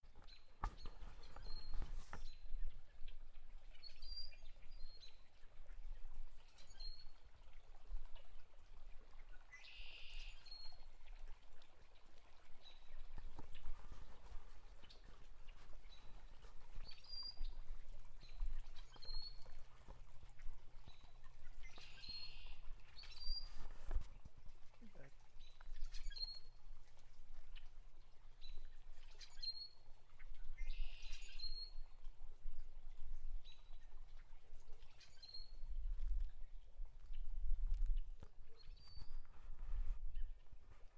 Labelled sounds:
Rusty Blackbird (Euphagus carolinus)
- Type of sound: song
- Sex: male
- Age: adult
- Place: Selwyn (near Bridgenorth), Peterborough County, Ontario, Canada
- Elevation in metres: 260
- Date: 2020-04-18 09:00